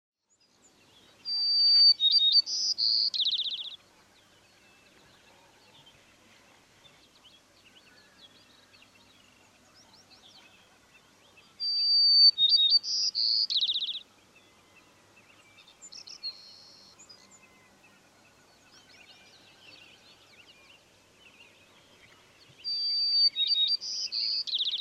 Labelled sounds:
White-crowned Sparrow (Zonotrichia leucophrys)
- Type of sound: song
- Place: Nome, Nome, Alaska, United States
- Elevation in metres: 10
- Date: 2016-06-01 05:30